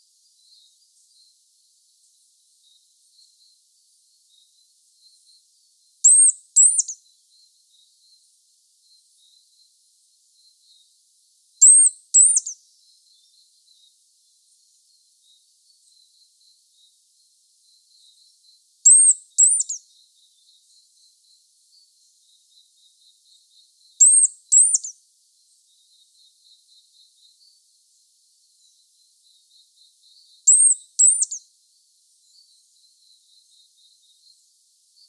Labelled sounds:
Tawny-rumped Tyrannulet (Phyllomyias uropygialis)
- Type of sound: song